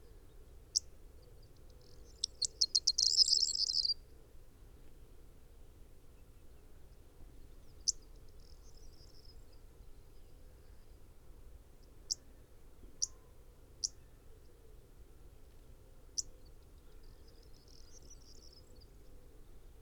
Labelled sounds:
Corn Bunting (Emberiza calandra)